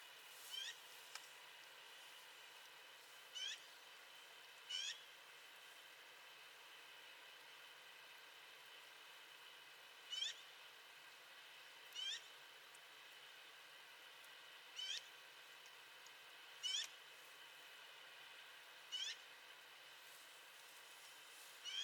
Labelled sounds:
Black-billed Magpie (Pica hudsonia)
- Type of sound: call